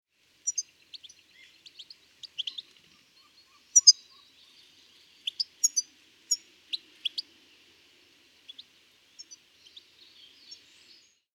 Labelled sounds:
European Goldfinch (Carduelis carduelis)
- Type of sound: flight call
- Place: Breskens, Zeeland, Netherlands
- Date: 2009-04-18 08:40